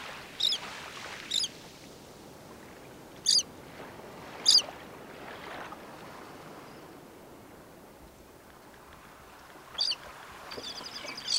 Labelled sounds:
Lesser Crested Tern (Thalasseus bengalensis)